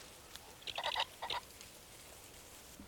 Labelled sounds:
Common Pheasant (Phasianus colchicus)
- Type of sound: flight call
- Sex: male
- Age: adult
- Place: Gmina Góra, górowski, Dolnośląskie, Poland
- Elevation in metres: 80
- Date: 2022-01-08 14:45
- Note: Meadows complex with small reed beds and shrub lines. No edit. Bird calling just after starting to fly. No edit